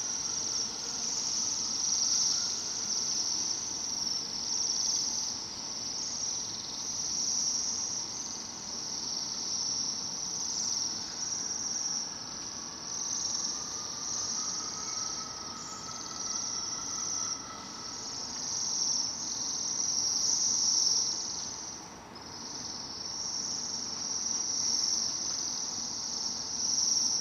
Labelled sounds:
Bohemian Waxwing (Bombycilla garrulus)